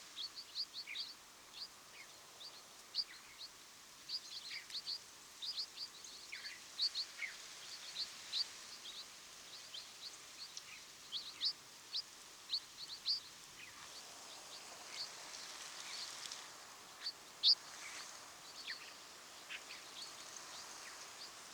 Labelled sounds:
Pallas's Reed Bunting (Emberiza pallasi)
- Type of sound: call
- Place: Argalant, Töv, Mongolia
- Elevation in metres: 1200
- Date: 2022-09-10 08:00